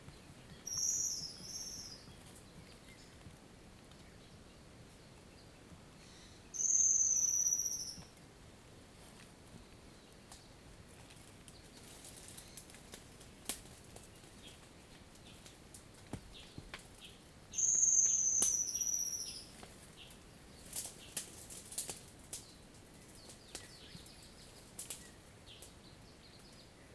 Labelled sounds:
Melanesian Thicketbird (Cincloramphus whitneyi)
- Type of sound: song
- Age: adult
- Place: Espiritu Santo (near Nokowula), Sanma Province, Vanuatu
- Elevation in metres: 1400
- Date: 2021-08-28 7:20